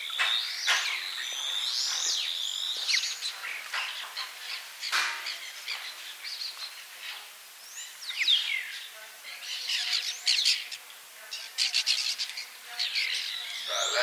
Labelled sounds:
Lesser Kestrel (Falco naumanni)